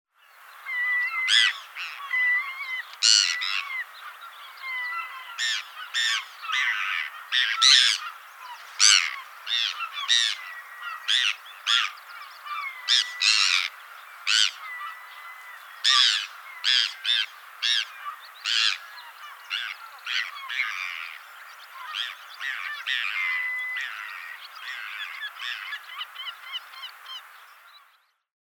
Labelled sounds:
Bonaparte's Gull (Chroicocephalus philadelphia)
- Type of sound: flight call
- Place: Parsons Beach Rd, Kennebunk, Maine, United States
- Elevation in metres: 0
- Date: 2012-05-18 15:48
- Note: flock flying over the inlet